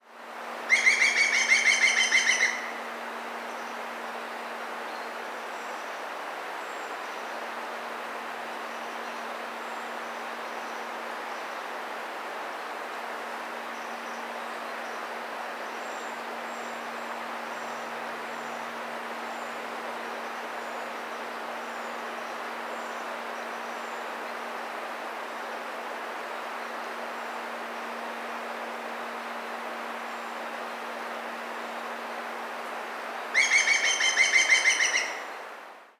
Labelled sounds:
Iberian Green Woodpecker (Picus sharpei)
- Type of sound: song
- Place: Cazeaux-de-Larboust, Haute-Garonne, Occitanie, France
- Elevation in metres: 1100
- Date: 2018-06-09 12:45